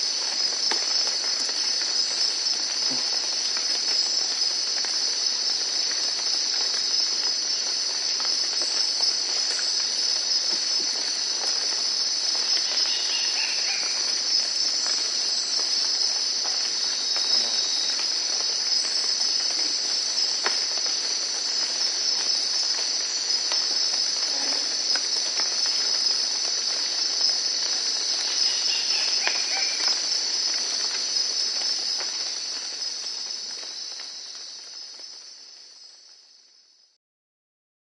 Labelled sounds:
Spot-tailed Sparrowhawk (Accipiter trinotatus)
- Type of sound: call